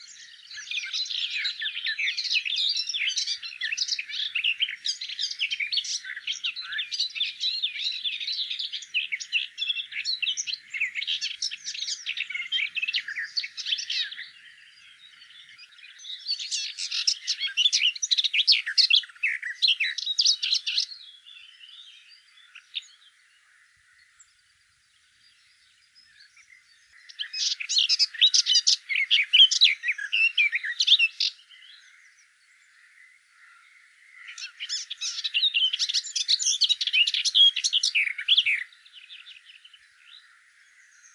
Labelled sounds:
Garden Warbler (Sylvia borin)
- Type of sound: song
- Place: Münster, Münster, North Rhine-Westphalia, Germany
- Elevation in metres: 50
- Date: 2013-05-05 07:00